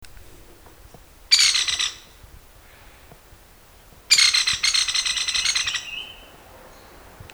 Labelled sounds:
Rufous-bellied Woodpecker (Dendrocopos hyperythrus)
- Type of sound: alarm call
- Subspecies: marshalli
- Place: Near Pangot, Uttarakhand, India
- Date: 2011-01-26